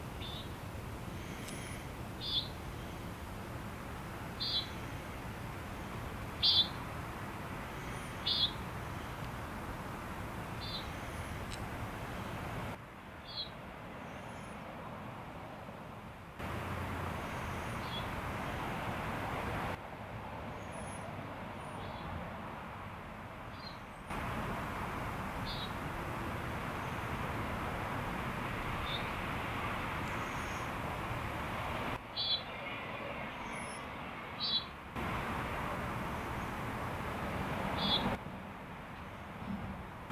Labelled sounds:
Common Nighthawk (Chordeiles minor)
- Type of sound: call
- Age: adult
- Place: Green Township (near Cincinnati), Hamilton County, Ohio, United States
- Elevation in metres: 280
- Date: 2021-05-09 00:08
- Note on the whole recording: Bird calling after dark. Overcast, mist. Traffic noise reduced with noise reduction editing